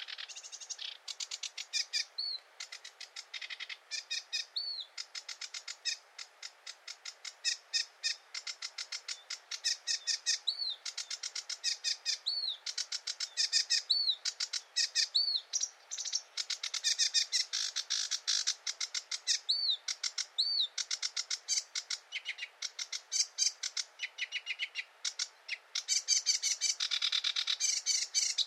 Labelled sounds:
Sedge Warbler (Acrocephalus schoenobaenus)
- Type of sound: song